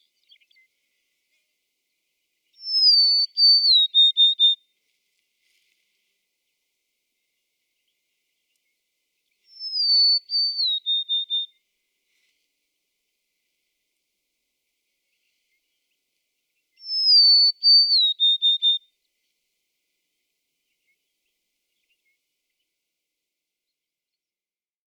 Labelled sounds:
Golden-crowned Sparrow (Zonotrichia atricapilla)
- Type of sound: song